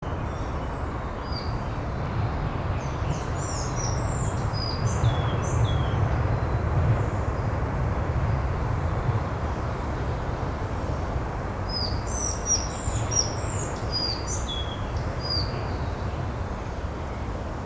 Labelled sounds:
Collared Flycatcher (Ficedula albicollis)
- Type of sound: song
- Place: Cheboksary, gorod Cheboksary, Республика Чувашская - Чувашия, Russian Federation
- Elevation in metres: 190
- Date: 2018-06-01 08:00